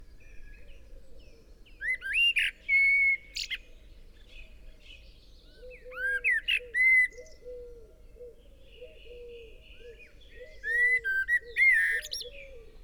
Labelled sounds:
Common Blackbird (Turdus merula)
- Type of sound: song
- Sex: male
- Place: Ryedale District (near Helperthorpe), North Yorkshire, England, United Kingdom
- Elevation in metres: 80
- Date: 2014-03-18 05:53